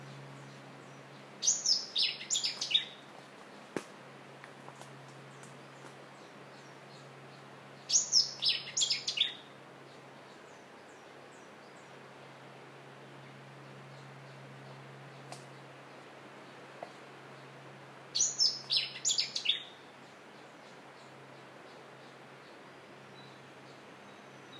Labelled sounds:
Lemon-bellied Flyrobin (Microeca flavigaster)
- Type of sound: song
- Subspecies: tormenti
- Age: adult
- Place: Cygnet Bay, Australia
- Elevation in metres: 0
- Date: 2023-07-16 08:38
- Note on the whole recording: Recording unmodified; recorded as m4a filetype and converted to wav. Mangrove forest; bird responded to playback of Lemon-bellied Flyrobin from interstate (different taxon)